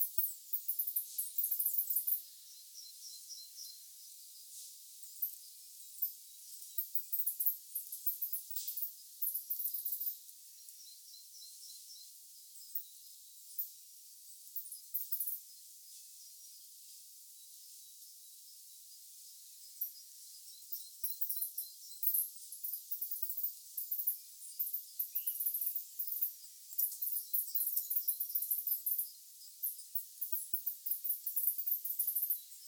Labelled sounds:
Mediterranean Flycatcher (Muscicapa tyrrhenica)
- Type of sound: song